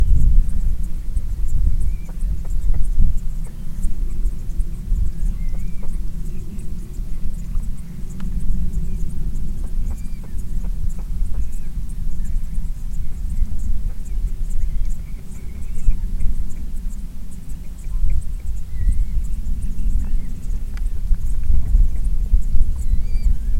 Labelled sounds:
Pygmy Cormorant (Microcarbo pygmaeus)
- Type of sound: call
- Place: Povljana, Općina Povljana, Zadar County, Croatia
- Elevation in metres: 0
- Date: 2014-07-09 17:00
- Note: muffled calls from a colony, some wind noise